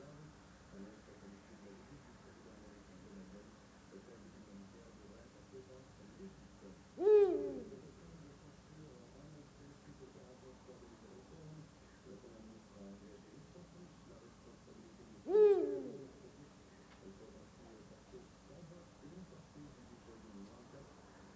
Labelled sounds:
Eurasian Eagle-Owl (Bubo bubo)
- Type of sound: song